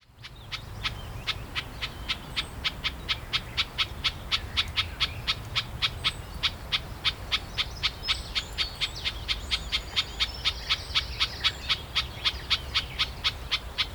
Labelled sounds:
Garden Warbler (Sylvia borin)
- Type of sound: alarm call, call
- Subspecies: borin
- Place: Great Britain (near Pott Row), Norfolk, England, United Kingdom
- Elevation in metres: 30
- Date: 2021-06-23 11:00